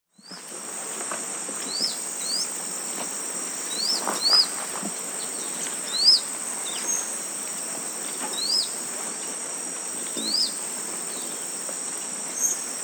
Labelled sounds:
Crimson-collared Tanager (Ramphocelus sanguinolentus)
- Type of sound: call
- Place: San Juan Bautista Valle Nacional, San Juan Bautista Valle Nacional, Oaxaca, Mexico
- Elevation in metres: 240
- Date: 2017-12-20 11:30
- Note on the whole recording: Natural calls from a small group perched <4m up along second growth edge with a large agricultural clearing